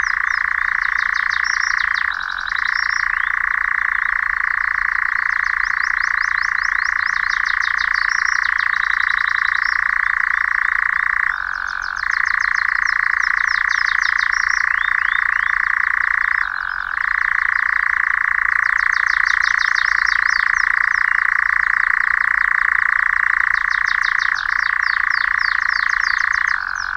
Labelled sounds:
European Nightjar (Caprimulgus europaeus)
- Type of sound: song